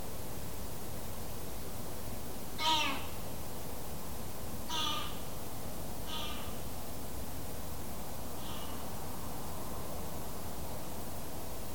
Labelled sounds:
Egyptian Goose (Alopochen aegyptiaca)
- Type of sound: nocturnal flight call
- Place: Amersfoort, Graaf Janlaan, Utrecht, Netherlands
- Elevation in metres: 10
- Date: 2018-12-12 04:30